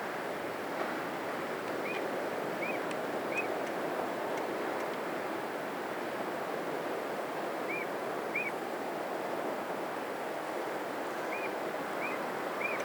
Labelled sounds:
Common Ringed Plover (Charadrius hiaticula)
- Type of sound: call